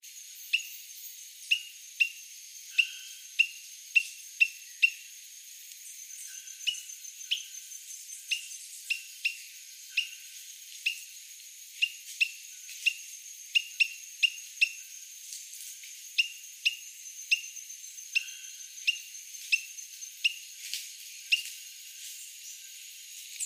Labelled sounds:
Eared Pygmy Tyrant (Myiornis auricularis)
- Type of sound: call
- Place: 4x4 Trail, Reserva Ecológica de Guapiaçu, RJ, Brazil
- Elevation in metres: 190
- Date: 2015-10-09 08:40